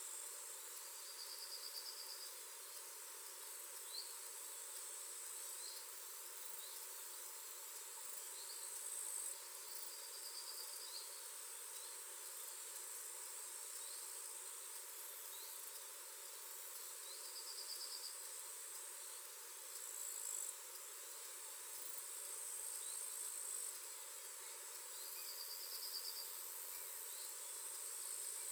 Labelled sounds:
Common Chiffchaff (Phylloscopus collybita)